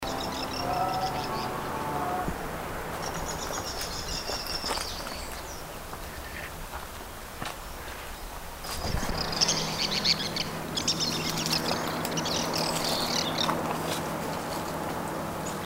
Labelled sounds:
White-throated Swift (Aeronautes saxatalis)
- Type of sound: call
- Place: La Laguna Lodge, Lake Atitlan, Guatemala
- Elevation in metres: 1600
- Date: 2013-03-09 09:00